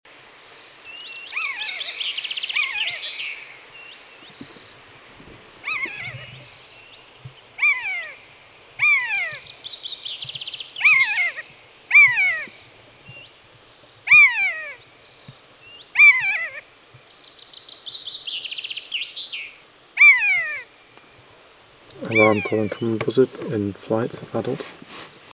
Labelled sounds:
Common Buzzard (Buteo buteo)
- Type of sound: alarm call, flight call
- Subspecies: buteo
- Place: Srath Brùra, Cataibh, Na Gaidhealtachd, Na h-Alba, United Kingdom
- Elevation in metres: 30
- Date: 2021-07-09 06:13